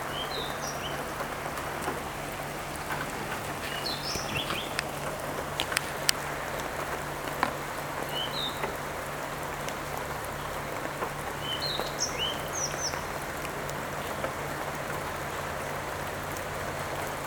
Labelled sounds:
Common Redstart (Phoenicurus phoenicurus)
- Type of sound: song